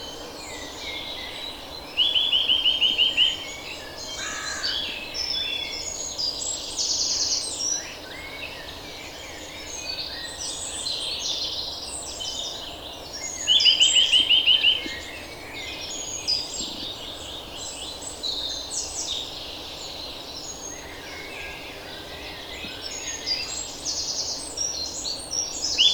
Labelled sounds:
Eurasian Nuthatch (Sitta europaea)
- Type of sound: call
- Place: La Chapelle-sur-Erdre, Loire-Atlantique, Pays de la Loire, France
- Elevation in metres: 40
- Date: 2019-02-23 08:30